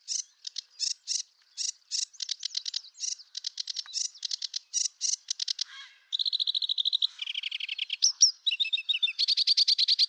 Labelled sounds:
Sedge Warbler (Acrocephalus schoenobaenus)
- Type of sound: song